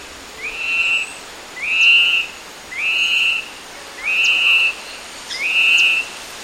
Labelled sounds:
Sulawesi Cicadabird (Edolisoma morio)
- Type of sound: song
- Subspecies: morio
- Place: Tangkoko Nature Reserve, Sulawesi, Indonesia
- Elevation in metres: 10
- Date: 2013-09-21 08:30